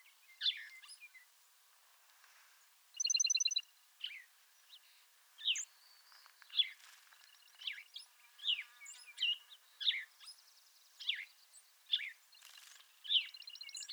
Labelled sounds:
Grey Vireo (Vireo vicinior)
- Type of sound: song